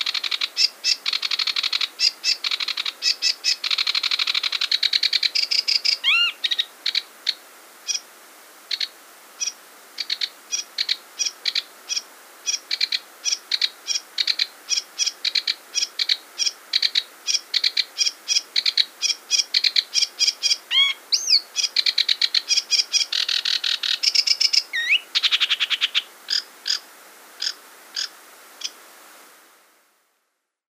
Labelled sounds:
Marsh Warbler (Acrocephalus palustris)
- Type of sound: song